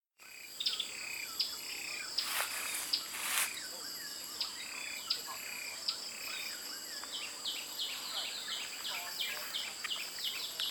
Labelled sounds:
Dark-necked Tailorbird (Orthotomus atrogularis)